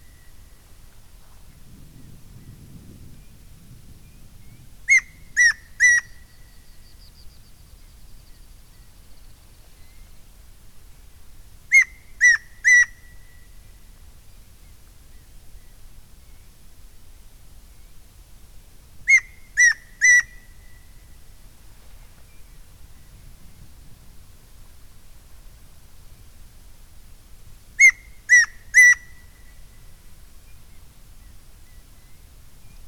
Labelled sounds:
Tawny Antpitta (Grallaria quitensis)
- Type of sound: song